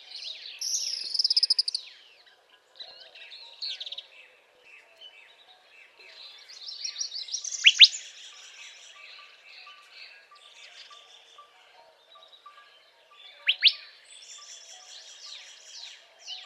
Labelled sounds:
Curve-billed Thrasher (Toxostoma curvirostre)
- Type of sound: call